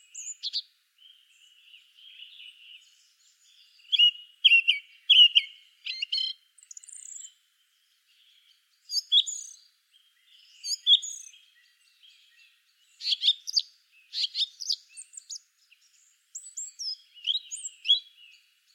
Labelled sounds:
Song Thrush (Turdus philomelos)
- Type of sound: song